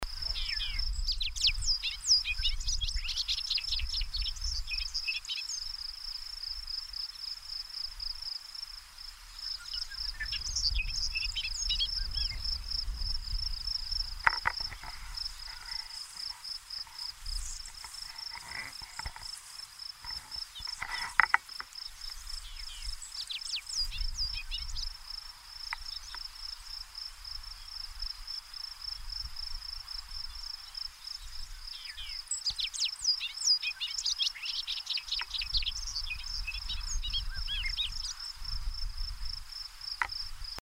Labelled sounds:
Bobolink (Dolichonyx oryzivorus)
- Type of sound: song
- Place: Camp Nelson, Jessamine County, Kentucky, United States
- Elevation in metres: 280
- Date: 2015-06-09 10:00